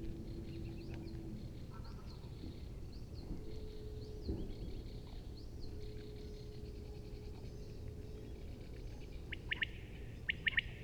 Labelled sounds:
Common Quail (Coturnix coturnix)
- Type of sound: song